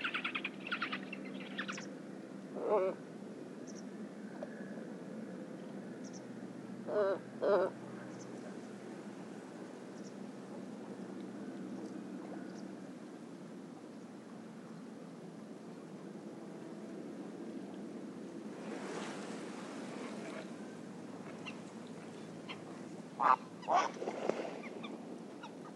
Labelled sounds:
Glossy Ibis (Plegadis falcinellus)
- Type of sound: flight call